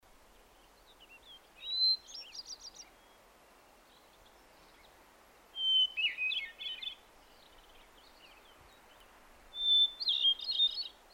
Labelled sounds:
Hermit Thrush (Catharus guttatus)
- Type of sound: song
- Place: Soldier Creek Campground, Pinaleño Mtns, Graham County, Arizona, United States
- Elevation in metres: 2800
- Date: 2016-06-18 16:52